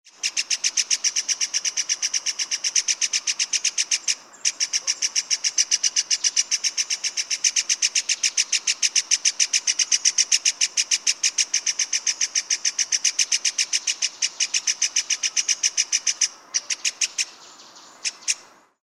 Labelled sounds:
Rufous Sibia (Heterophasia capistrata)
- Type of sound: call
- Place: Chopta, Kedarnath NP, Uttarakhand, India
- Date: 2019-04-18 14:30